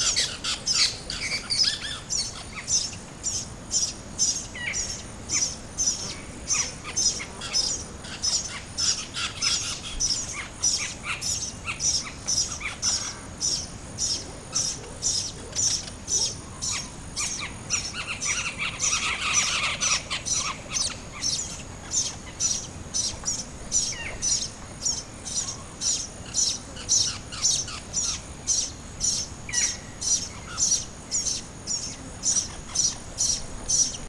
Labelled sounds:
Metallic Starling (Aplonis metallica)